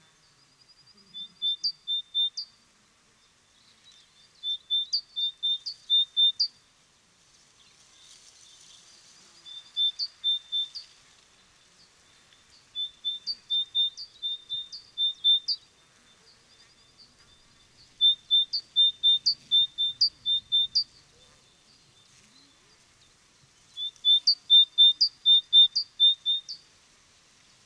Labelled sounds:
Great Tit (Parus major)
- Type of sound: song
- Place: Arrondissement de Prades (near Arboussols), Pyrénées-Orientales, Occitanie, France
- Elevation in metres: 800
- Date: 2021-03-28 12:29